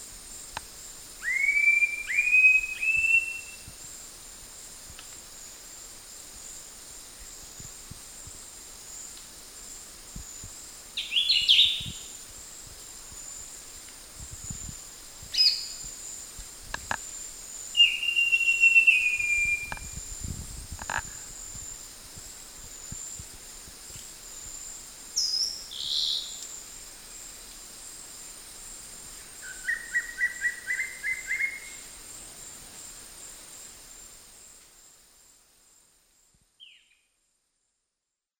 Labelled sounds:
Lawrence's Thrush (Turdus lawrencii)
- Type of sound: song